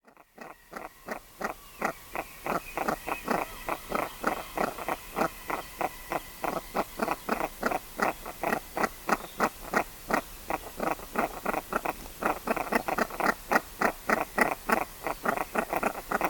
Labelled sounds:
Red-breasted Merganser (Mergus serrator)
- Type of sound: call
- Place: Robertsfors Ö, Robertsfors Municipality, Västerbottens län, Sweden
- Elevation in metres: 0
- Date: 2021-07-05 02:30